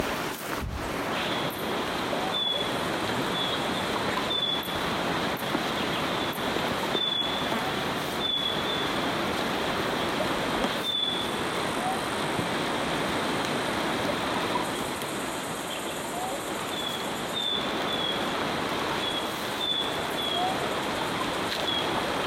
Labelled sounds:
Blue-naped Chlorophonia (Chlorophonia cyanea)
- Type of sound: song
- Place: Napoles-Piamonte, Cauca, Colombia
- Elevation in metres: 700
- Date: 2019-10-05 11:47
- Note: Borde de bosque